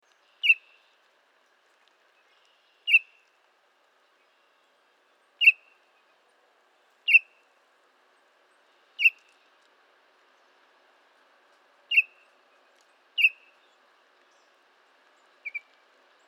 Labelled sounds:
Baltimore Oriole (Icterus galbula)
- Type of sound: call, subsong
- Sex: male
- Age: adult
- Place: Tawas Point State Park (near East Tawas), Iosco County, Michigan, United States
- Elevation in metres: 180
- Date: 2023-05-17 19:03
- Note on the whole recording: calls of a couple of types from a subadult (1 yr old) male; interval altered at 1:51 and 1:55 from 2031 hours, after sunset but still fairly light, same subadult with vesper subsong; longest rattle (after 2:30) was in flight